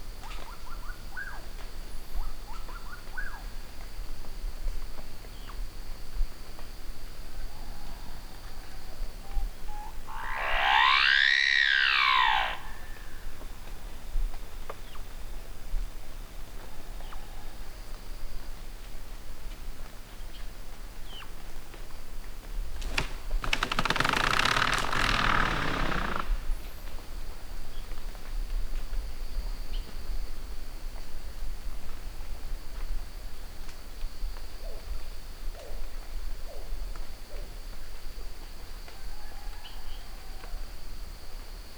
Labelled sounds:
Wattled Guan (Aburria aburri)
- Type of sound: song